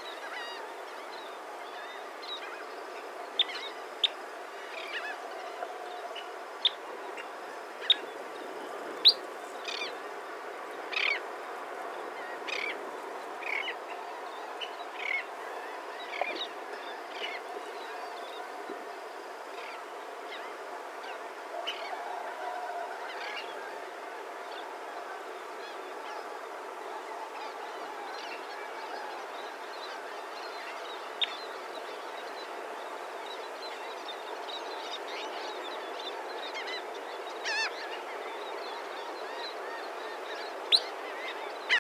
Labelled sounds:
Wilson's Plover (Charadrius wilsonia)
- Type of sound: call